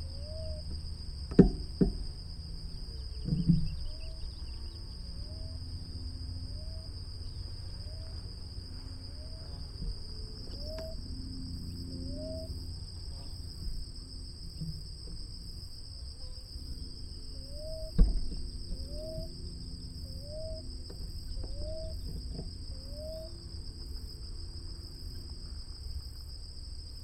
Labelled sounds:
Common Ground Dove (Columbina passerina)
- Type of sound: song